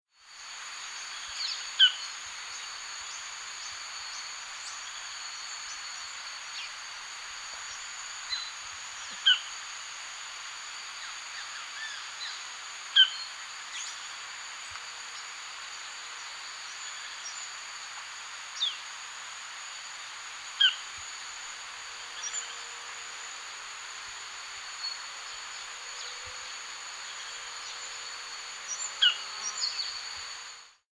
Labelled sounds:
Red-and-white Spinetail (Certhiaxis mustelinus)
- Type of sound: call
- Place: Padre Island near Cumaceba lodge, Loreto, Peru
- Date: 2010-07-29 8:30